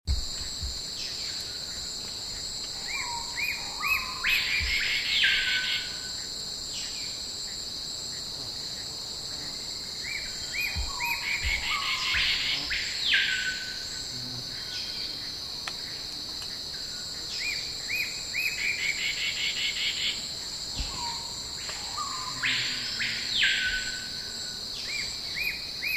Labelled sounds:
Pearly Antshrike (Megastictus margaritatus)